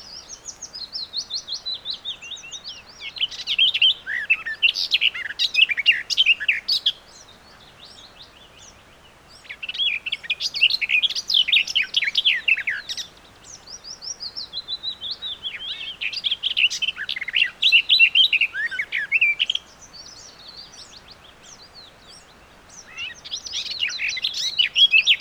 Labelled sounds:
Garden Warbler (Sylvia borin)